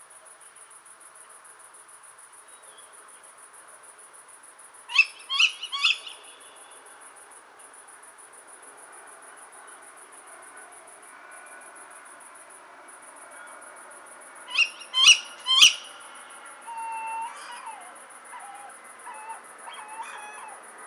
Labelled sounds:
Tawny Owl (Strix aluco)
- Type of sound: call
- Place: Bodegraven, Bodegraven-Reeuwijk, Zuid-Holland, Netherlands
- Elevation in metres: 0
- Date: 2019-09-15 22:29